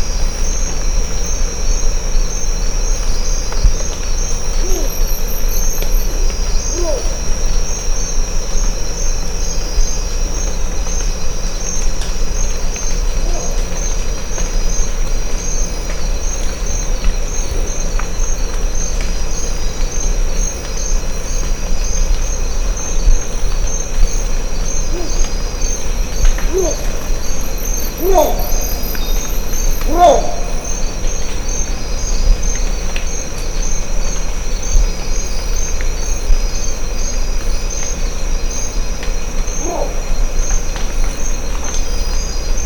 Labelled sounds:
Great Potoo (Nyctibius grandis)
- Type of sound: call